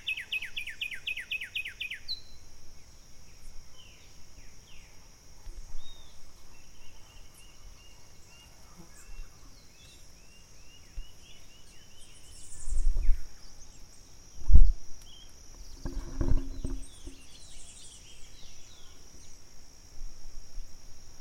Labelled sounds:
Black-striped Sparrow (Arremonops conirostris)
- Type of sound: song